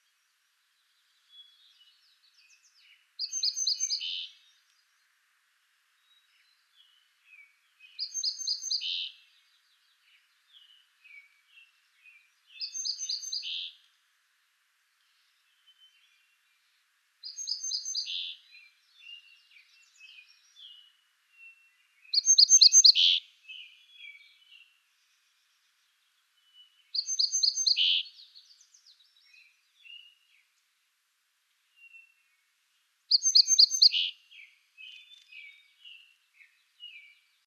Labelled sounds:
Yellow-eyed Junco (Junco phaeonotus)
- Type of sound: song